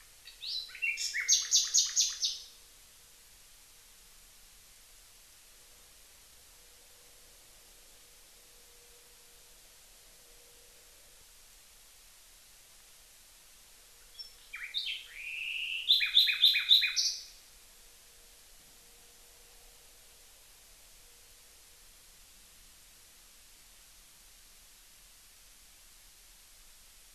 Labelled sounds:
Common Nightingale (Luscinia megarhynchos)
- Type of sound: song